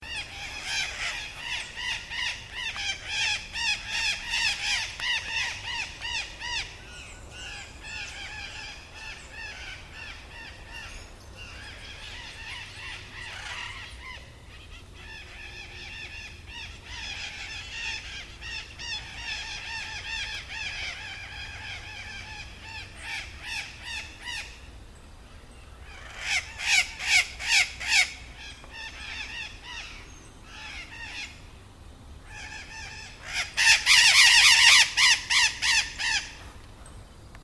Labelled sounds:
Blue-winged Macaw (Primolius maracana)
- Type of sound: call
- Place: Lambari, Lambari, Minas Gerais, Brazil
- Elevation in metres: 900
- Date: 2017-06-17 09:04